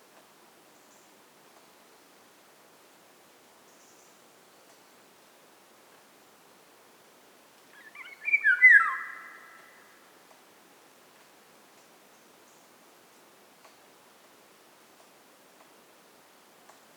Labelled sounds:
Eurasian Golden Oriole (Oriolus oriolus)